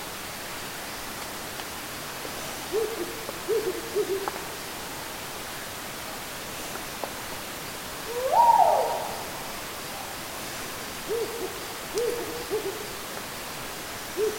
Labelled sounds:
African Wood Owl (Strix woodfordii)
- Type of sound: call